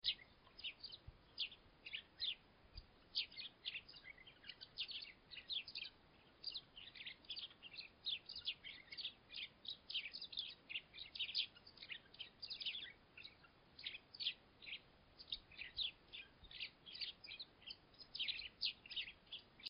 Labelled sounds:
Yellow-throated Sparrow (Gymnoris xanthocollis)
- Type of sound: song
- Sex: male
- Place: Al Sikak, Al Udayd, Eastern Province, Saudi Arabia
- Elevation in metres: 10
- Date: 2021-04-09 07:30
- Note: While the MP3 recording size was low, this has never affected the resulting sonograms. For some reason the recordings from this day produced these truncated sonograms. If anyone has an idea why this happened or how to prevent it in the future, please let me know